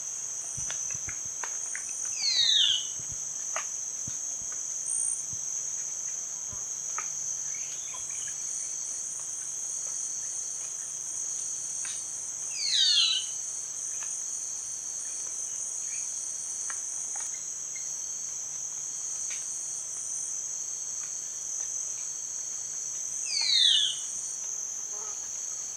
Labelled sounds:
Crimson-hooded Manakin (Pipra aureola)
- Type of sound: song
- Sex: male
- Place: Itacoatiara, Itacoatiara, Amazonas, Brazil
- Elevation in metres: 20
- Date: 2018-05-28 07:00